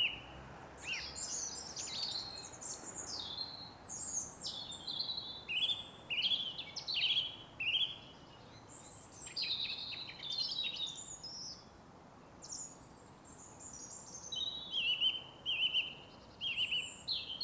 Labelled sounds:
Song Thrush (Turdus philomelos)